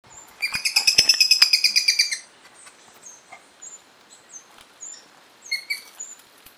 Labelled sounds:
Brown-breasted Bamboo Tyrant (Hemitriccus obsoletus)
- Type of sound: song
- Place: PE Intervales, Ribeirao Grande, São Paulo, Brazil
- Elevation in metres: 950
- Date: 2018-09-12 8:41